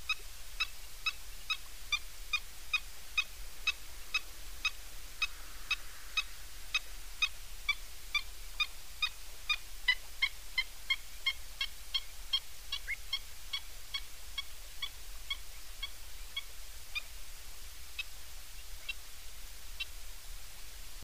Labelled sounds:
Black-winged Stilt (Himantopus himantopus)
- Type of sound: call